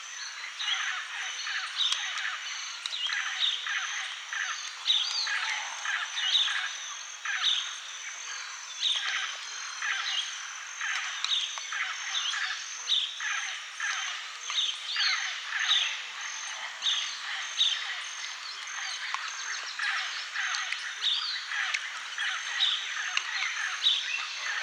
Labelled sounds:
Southern Mealy Amazon (Amazona farinosa)
- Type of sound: call
- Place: Colosó, Sucre, Colombia
- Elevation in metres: 160
- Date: 2019-12-11 06:40
- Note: Three parrots flew into crown of large tree foraging on flowers or fruits on forested hillside